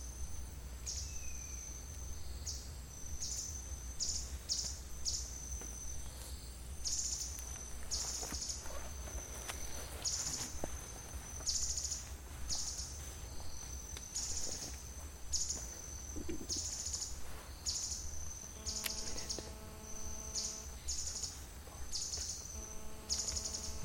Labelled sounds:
Grey-headed Canary-flycatcher (Culicicapa ceylonensis)
- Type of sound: alarm call